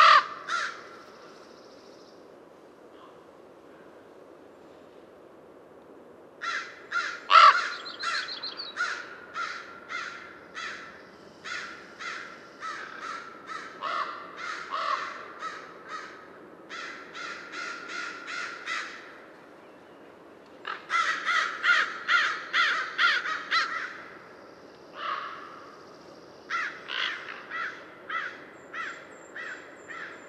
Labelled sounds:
Northern Raven (Corvus corax)
- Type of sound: call